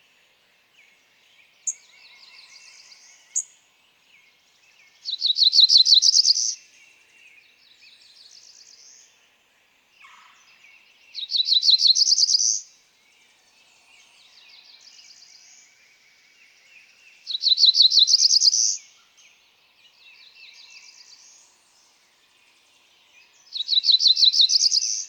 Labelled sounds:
Cerulean Warbler (Setophaga cerulea)